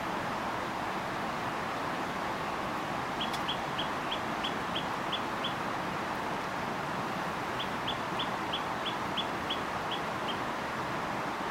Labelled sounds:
Smoke-colored Pewee (Contopus fumigatus)
- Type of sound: song